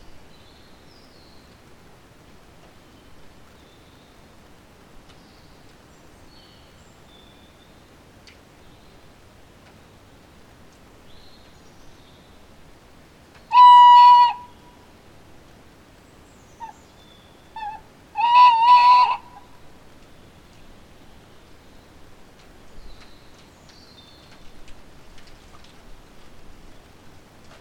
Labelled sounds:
Tawny Owl (Strix aluco)
- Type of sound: song